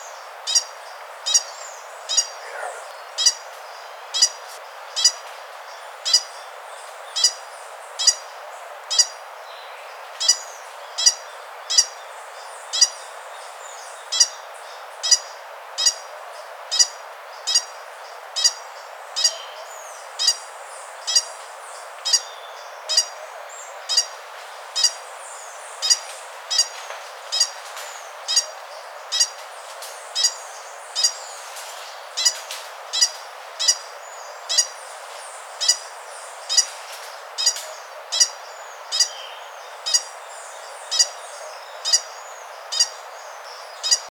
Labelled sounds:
Green Hermit (Phaethornis guy)
- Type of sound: lekking